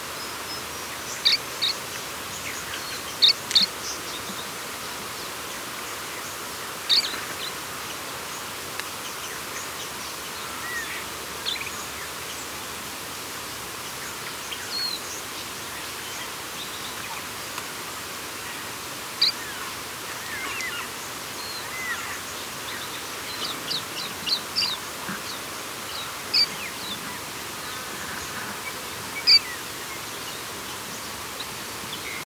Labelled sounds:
Silvereye (Zosterops lateralis)
- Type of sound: call